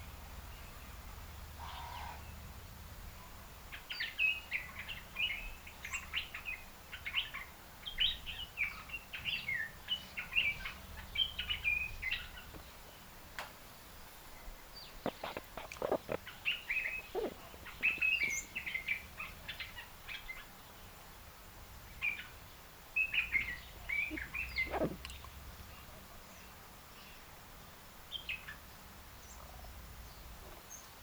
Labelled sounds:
African Red-eyed Bulbul (Pycnonotus nigricans)
- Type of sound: call